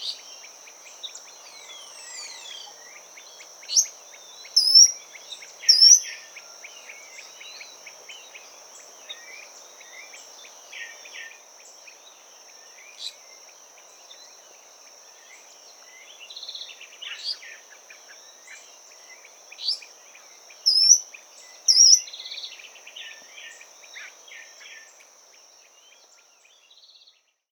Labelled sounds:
Ochre-lored Flatbill (Tolmomyias flaviventris)
- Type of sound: song